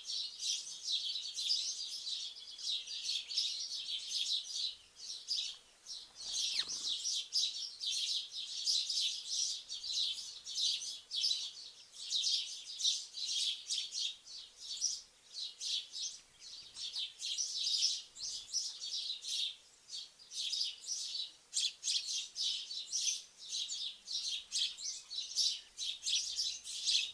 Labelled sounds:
House Sparrow (Passer domesticus)